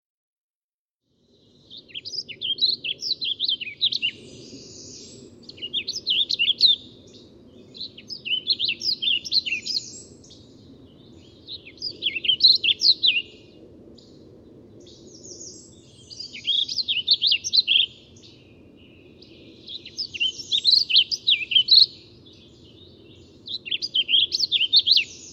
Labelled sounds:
Warbling Vireo (Vireo gilvus)
- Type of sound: song
- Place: Beatton Provincial Park, British Columbia, Canada
- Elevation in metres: 700
- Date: 2018-06-16 07:00